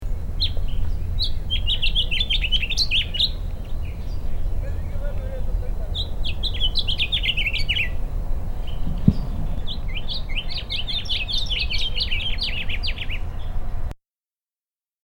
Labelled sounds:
House Finch (Haemorhous mexicanus)
- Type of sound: SONG
- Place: MEX OAX MONTE ALBAN, Mexico
- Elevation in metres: 1700
- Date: 2010-06-13
- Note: HUMAN VOICE IN BACKGROUND